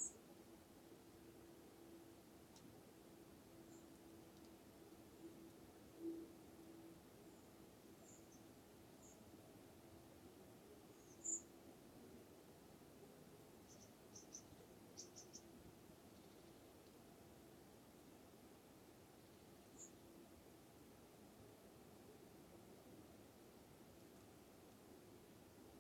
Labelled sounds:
Common Blackbird (Turdus merula)
- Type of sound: call